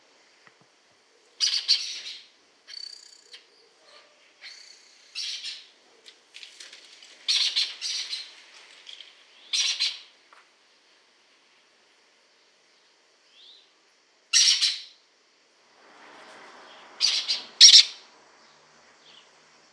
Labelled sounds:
Lesser Kestrel (Falco naumanni)
- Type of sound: alarm call, call, flight call
- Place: Saint-Pons-de-Mauchiens, Hérault, Occitanie, France
- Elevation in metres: 90
- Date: 2017-07-02 09:00